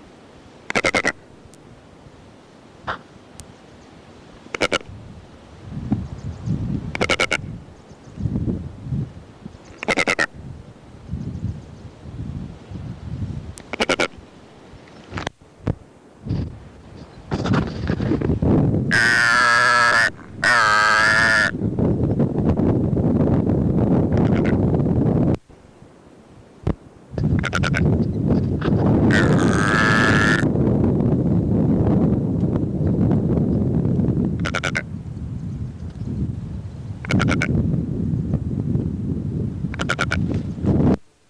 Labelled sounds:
Secretarybird (Sagittarius serpentarius)